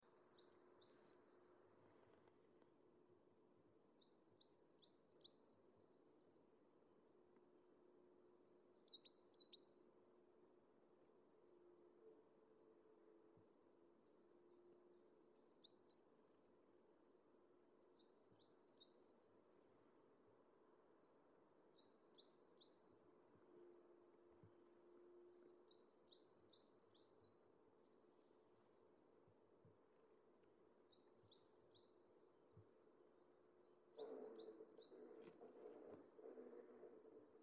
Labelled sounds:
Coal Tit (Periparus ater)
- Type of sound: call, song
- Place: Kingussie, Inverness-shire, United Kingdom
- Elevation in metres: 320
- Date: 2012-02-12 13:00